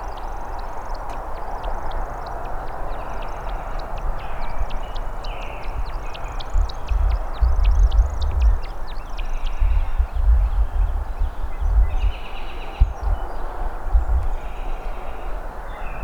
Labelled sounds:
American Woodcock (Scolopax minor)